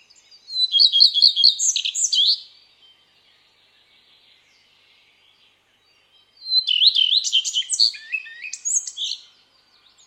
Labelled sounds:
Common Redstart (Phoenicurus phoenicurus)